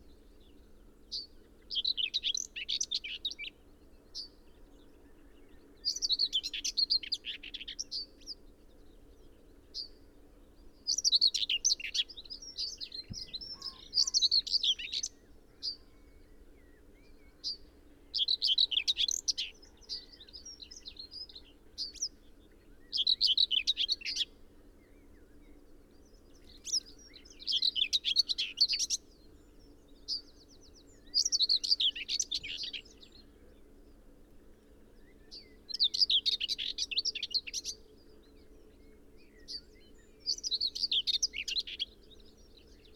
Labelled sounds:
Common Whitethroat (Curruca communis)
- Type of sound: song